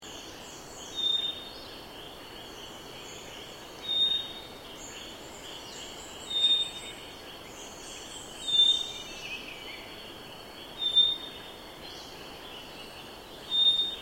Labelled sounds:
White-vented Whistler (Pachycephala homeyeri)
- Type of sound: call
- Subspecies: winchelli
- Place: Negros; Mt. Canlaon, Philippines
- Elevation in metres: 850
- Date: 2010-05-01
- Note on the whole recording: Previously published on AVoCet as AV10713. Certainty: 100%. ID determined by: not specifically indicated; recordist normally sees birds recorded and indicates if any question. GPS: estimate from Google Earth